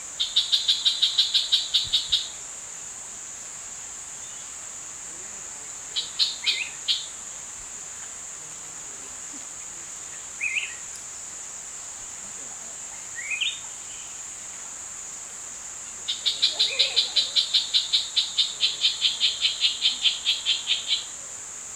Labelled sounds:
Ochraceous Bulbul (Alophoixus ochraceus)
- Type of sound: call
- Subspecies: ochraceus
- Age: adult
- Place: Kaeng Krachan National Park, Thailand
- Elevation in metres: 360
- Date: 2022-01-30 11:00